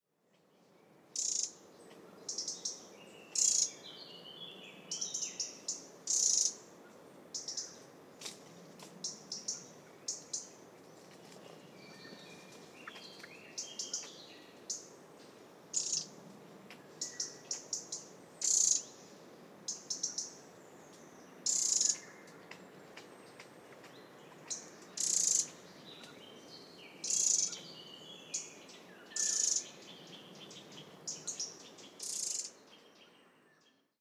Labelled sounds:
Eurasian Wren (Troglodytes troglodytes)
- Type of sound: call
- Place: Galez, Hautes-Pyrénées, Occitanie, Barran, France
- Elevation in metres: 460
- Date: 2023-07-29 08:13